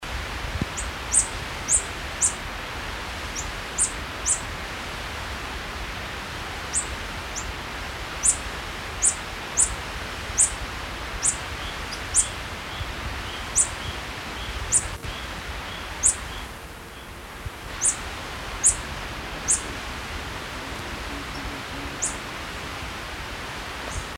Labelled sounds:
Grey-chinned Hermit (Phaethornis griseogularis)
- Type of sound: song
- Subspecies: griseogularis
- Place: Zamora-Chinchipe: Filo de Chumbiriatza, tepui 4.5 km SW Las Orchideas, above "Cabañas Yankuam", Nangaritza Valley, Ecuador
- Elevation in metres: 1550
- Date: 2007-04-10 08:00